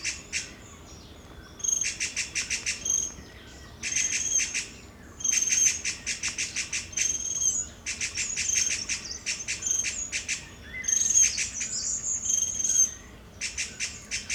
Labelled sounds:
Rufous Sibia (Heterophasia capistrata)
- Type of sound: call